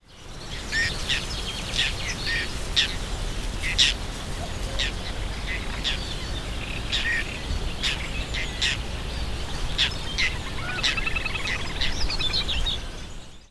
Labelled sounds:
Whiskered Tern (Chlidonias hybrida)
- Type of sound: flight call
- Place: Gmina Milicz, milicki, Województwo dolnośląskie, Poland
- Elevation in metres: 100
- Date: 2019-06-16 06:55
- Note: Fish pond complex, ZOOM H1n